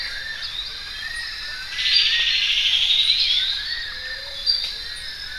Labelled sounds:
Striped Woodcreeper (Xiphorhynchus obsoletus)
- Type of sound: song
- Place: Rio Cristalino Jungle Lodge, Mato Grosso, Brazil
- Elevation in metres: 200
- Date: 2005-07-23 06:00
- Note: ID certainty 100%. (Archiv. tape 373 side A track 44 seq. A)